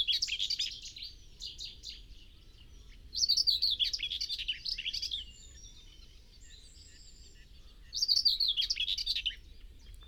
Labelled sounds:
Common Whitethroat (Curruca communis)
- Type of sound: song